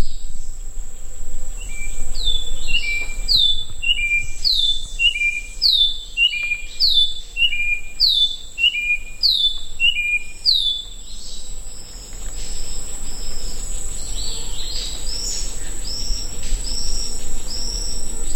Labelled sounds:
Stripe-throated Wren (Cantorchilus leucopogon)
- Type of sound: song